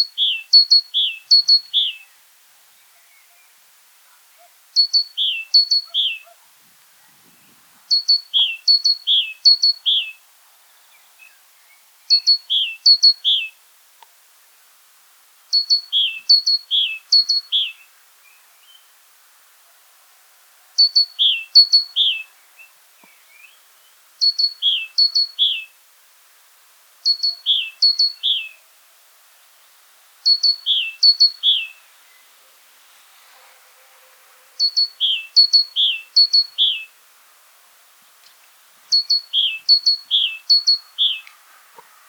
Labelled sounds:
Great Tit (Parus major)
- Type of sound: song